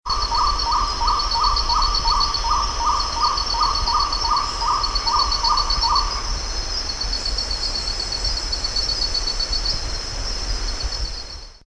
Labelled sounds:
Spot-winged Wood Quail (Odontophorus capueira)
- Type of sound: song
- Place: Estação Ecológica Juréia-Itatins, Peruíbe, São Paulo -SP, Brazil
- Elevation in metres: 6
- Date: 2008-11-14 19:00